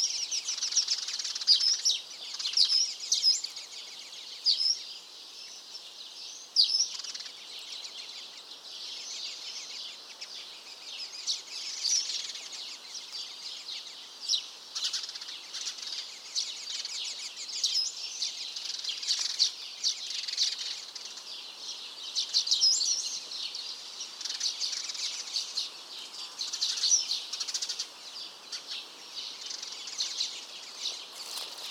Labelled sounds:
Spanish Sparrow (Passer hispaniolensis)